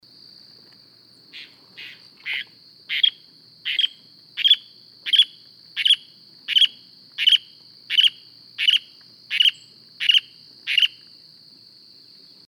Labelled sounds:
Orange-breasted Thornbird (Phacellodomus ferrugineigula)
- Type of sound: song
- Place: Intervales State Park. Residential area, Brazil
- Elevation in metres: 830
- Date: 2004-04-06 17:27
- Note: Low scrub. Some time after playback